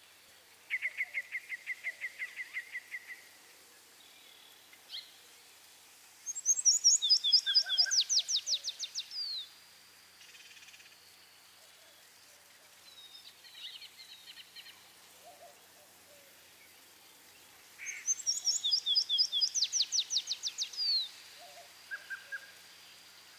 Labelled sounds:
Morelet's Seedeater (Sporophila morelleti)
- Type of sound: song